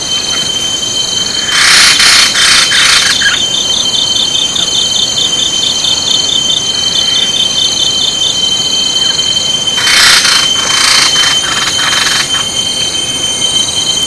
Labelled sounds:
White-crested Laughingthrush (Garrulax leucolophus)
- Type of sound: alarm call, call
- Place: Manmao, Arunachal Pradesh, India
- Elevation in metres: 430
- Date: 2013-10-19 10:30